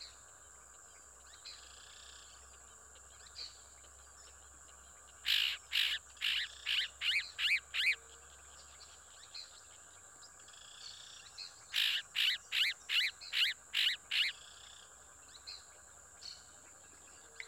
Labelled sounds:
Black-capped Donacobius (Donacobius atricapilla)